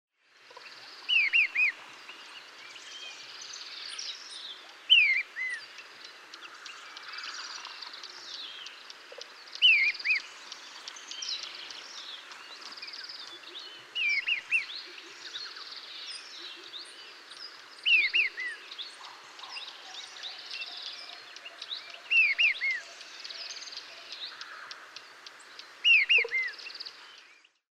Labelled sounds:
Chilean Elaenia (Elaenia chilensis)
- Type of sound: song
- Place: PN Puyehue-Aguas Calientes, X Región, Chile
- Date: 2018-12-03 06:30